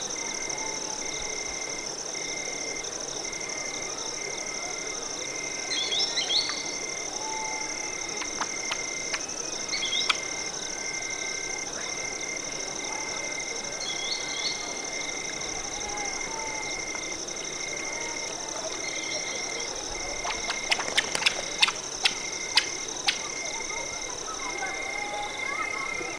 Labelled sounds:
Painted Sandgrouse (Pterocles indicus)
- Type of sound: flight call